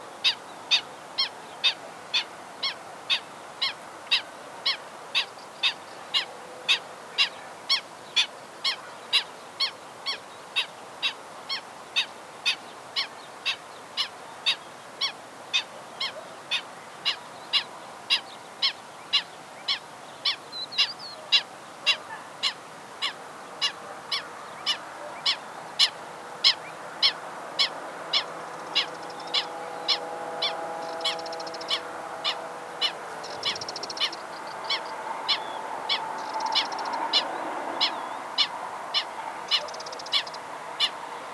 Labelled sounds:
Black-winged Stilt (Himantopus himantopus)